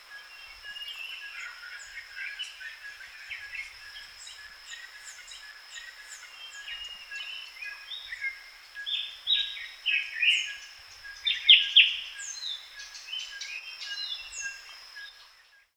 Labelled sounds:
Red-tailed Greenbul (Criniger calurus)